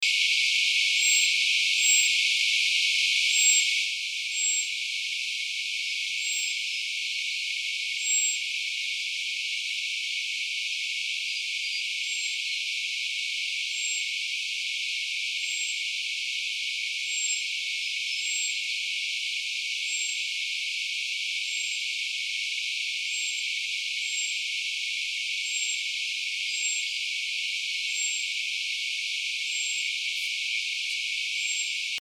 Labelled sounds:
Fujian Niltava (Niltava davidi)
- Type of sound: song
- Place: Labahe National Nature Reserve, China
- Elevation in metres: 2200
- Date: 2012-06-05 14:30